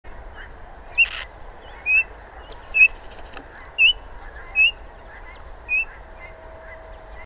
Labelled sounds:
Black-winged Kite (Elanus caeruleus)
- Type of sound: call, flight call
- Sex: female, male
- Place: espartinas, sevilla, andalucía, Spain
- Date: 2017-01-13